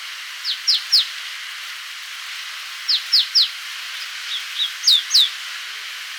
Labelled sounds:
African Pied Wagtail (Motacilla aguimp)
- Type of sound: call
- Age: adult
- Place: Family Cottage, Bagamoyo, Pwani Region, Tanzania
- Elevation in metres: 10
- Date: 2018-12-13 14:00
- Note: Zoom H5 Telinga at poolside in Bagamoyo